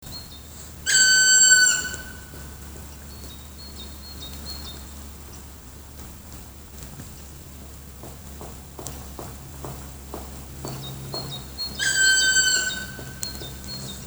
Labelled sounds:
Black Woodpecker (Dryocopus martius)
- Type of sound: call
- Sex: male
- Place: Driebergen-Rijsenburg, Utrechtse Heuvelrug, Utrecht, Netherlands
- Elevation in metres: 10
- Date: 2018-02-19 15:00
- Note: Female inspecting nest hole and singing. Male nearby